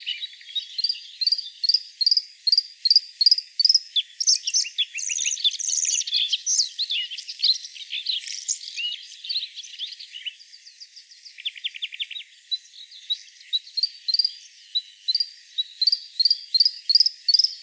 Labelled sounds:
Bluethroat (Luscinia svecica)
- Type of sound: song
- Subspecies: cyanecula
- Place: Münster, Münster, North Rhine-Westphalia, Germany
- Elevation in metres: 50
- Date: 2013-05-05 09:00
- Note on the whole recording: switching between small tree and reed